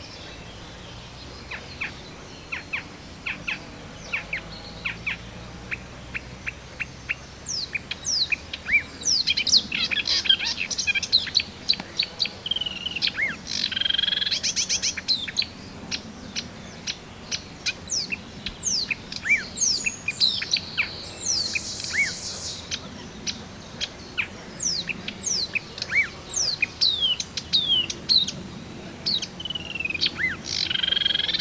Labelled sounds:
Marsh Warbler (Acrocephalus palustris)
- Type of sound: song